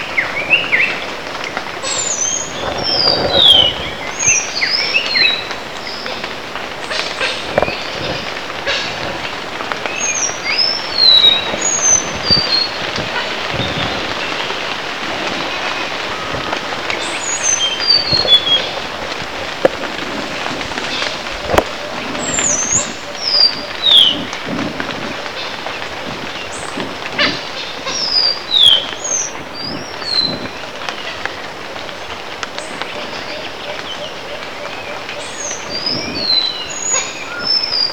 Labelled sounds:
White-throated Jungle Flycatcher (Vauriella albigularis)
- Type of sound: call
- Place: Sibaliw, Aklan Province, Panay, Philippines
- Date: 1997-01-07
- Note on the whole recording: Bird on branch of lower storey singing in the rain